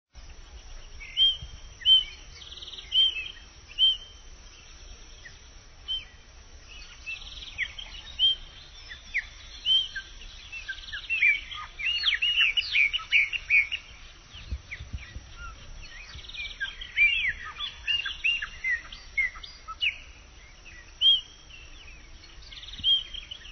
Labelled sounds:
Chopi Blackbird (Gnorimopsar chopi)
- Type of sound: call, song
- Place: Tetãvore, Isla Yacyretá, Misiones, Paraguay
- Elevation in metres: 70
- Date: 2001-08-25 17:30